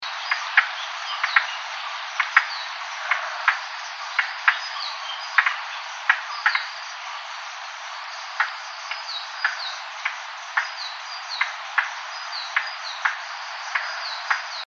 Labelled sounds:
Eastern Nicator (Nicator gularis)
- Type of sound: call
- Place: Arabuko-Sokoke Forest, Kenya
- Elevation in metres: 60
- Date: 2009-07-02